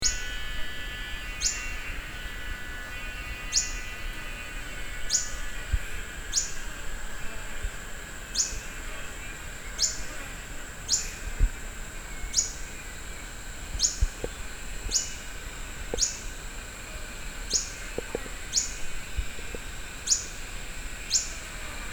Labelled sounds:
Fork-tailed Sunbird (Aethopyga christinae)
- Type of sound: call
- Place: Ba Vi National Park, Vietnam
- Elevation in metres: 800
- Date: 2010-06-16
- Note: a male